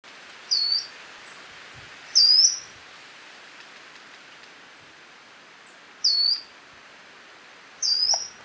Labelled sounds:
Ochre-lored Flatbill (Tolmomyias flaviventris)
- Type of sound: song
- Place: RPPN Estação Veracel, Porto Seguro, Bahia, Brazil
- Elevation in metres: 90
- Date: 2017-07-24 15:11